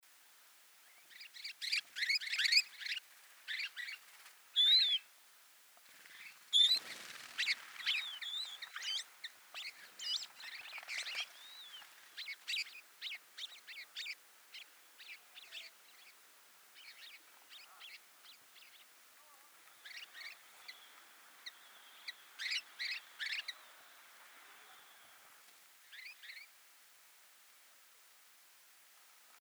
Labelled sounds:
African Crimson-winged Finch (Rhodopechys alienus)
- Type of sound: flight call
- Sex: female, male
- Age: adult, juvenile
- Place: Oukaimeden, Al Haouz, Marrakech-Safi, Morocco
- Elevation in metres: 2600
- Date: 2022-12-13 09:03
- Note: At least 60 birds feeding well below the snow line in bare rocky area. Very tame. Mostly flight calls, but some may have called prior to flying